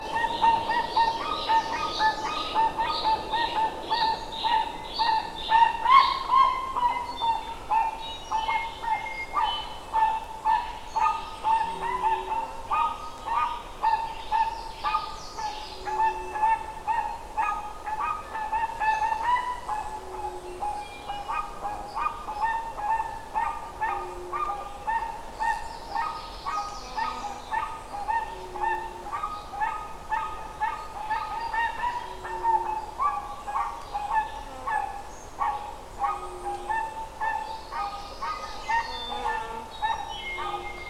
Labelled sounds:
Crested Guan (Penelope purpurascens)
- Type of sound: call
- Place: Valle Nacional road, Oaxaca, Mexico
- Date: 2003-04-16 11:00
- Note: ID certainty 100%. (Archiv. tape 168 side B track 18 seq. A)